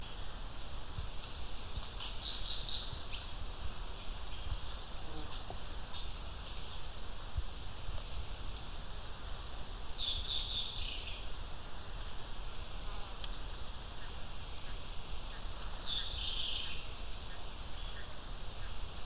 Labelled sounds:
Golden-headed Manakin (Ceratopipra erythrocephala)
- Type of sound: call
- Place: Moises trail, Sao Gabriel da Cachoeira, Amazonas, Brazil
- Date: 2006-07-23 14:50
- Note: ID certainty 100%. (Archiv. tape 393 side B track 30 seq. A)